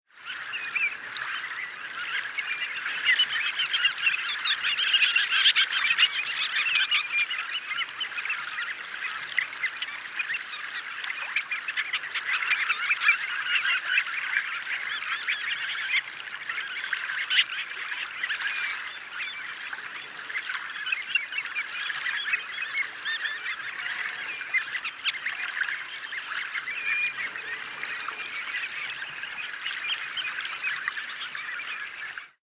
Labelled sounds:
Bar-tailed Godwit (Limosa lapponica)
- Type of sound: call
- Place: Lauwersmeer, Friesland, Netherlands
- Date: 2007-05-18 10:05
- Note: Large group on mudflat disappearing with high tide